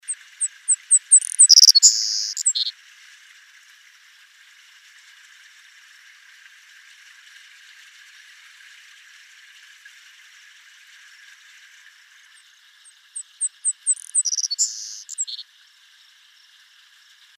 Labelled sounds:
Savannah Sparrow (Passerculus sandwichensis)
- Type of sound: song
- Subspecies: nevadensis
- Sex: male
- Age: adult
- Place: Ruby Lake National Wildlife Refuge, Elko County, Nevada, United States
- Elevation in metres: 1800
- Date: 2018-06-10 10:10
- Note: individual no 5 recorded on this date (of five plus); singing over a noisy water structure; first song may be missing a quiet, high note or two, and over-recorded